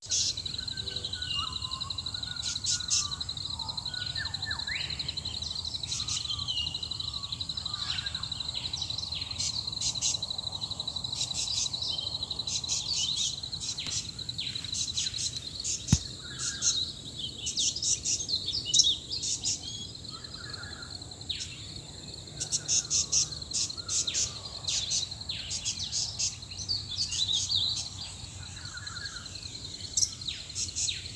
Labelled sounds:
White-browed Scrubwren (Sericornis frontalis)
- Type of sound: call
- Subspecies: laevigaster
- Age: adult
- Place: Aspley, Brisbane City, Queensland, Australia
- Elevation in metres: 30
- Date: 2020-12-05 05:35